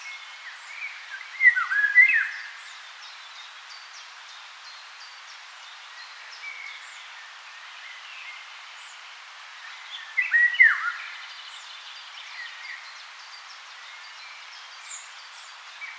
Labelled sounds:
Eurasian Golden Oriole (Oriolus oriolus)